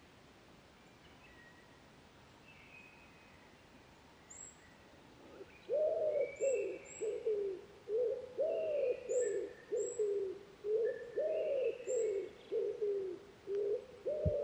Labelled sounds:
Common Wood Pigeon (Columba palumbus)
- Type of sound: song